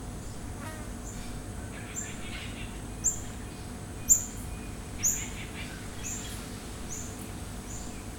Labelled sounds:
Malachite Kingfisher (Corythornis cristatus)
- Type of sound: song
- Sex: male
- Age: adult
- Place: Mangrove adyacent to the hotel, Hotel Gites de Kribi, Cameroon
- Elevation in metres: 10
- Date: 2019-03-20 08:00
- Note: I saw a male flying and fishing over emergent vegetation on the mangrove, always foraging in the morning much less in the evening